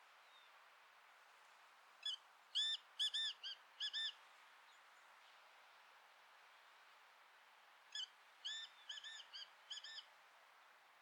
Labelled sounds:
Black Francolin (Francolinus francolinus)
- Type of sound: call
- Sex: male
- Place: Larnaca Sewage Works, Cyprus
- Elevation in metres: 0
- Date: 2018-03-08 07:30